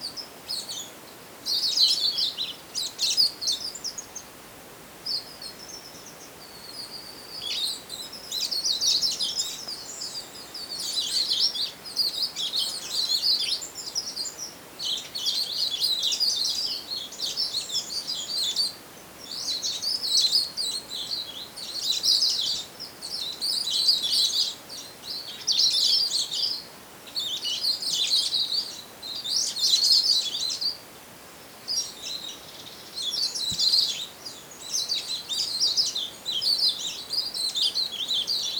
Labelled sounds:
Reunion Grey White-eye (Zosterops borbonicus)
- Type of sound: call